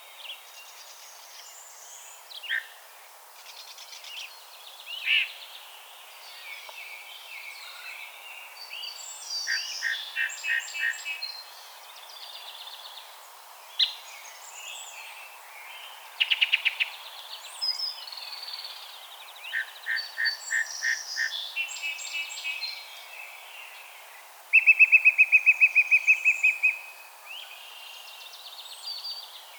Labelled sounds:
Yellow-breasted Chat (Icteria virens)
- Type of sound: song